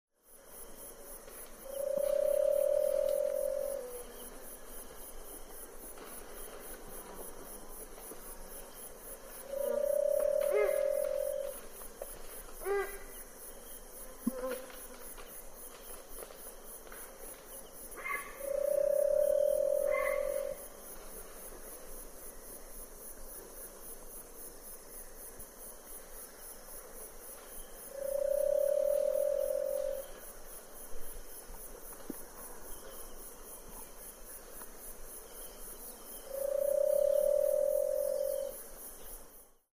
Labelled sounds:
Yellow-spotted Barbet (Buccanodon duchaillui)
- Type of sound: song
- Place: Budongo Eco lodge, Uganda
- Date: 2022-06-17 17:30